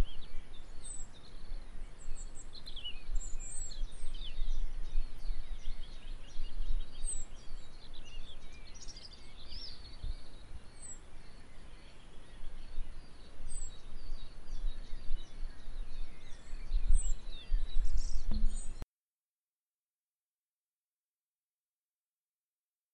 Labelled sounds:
Rock Bunting (Emberiza cia)
- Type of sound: song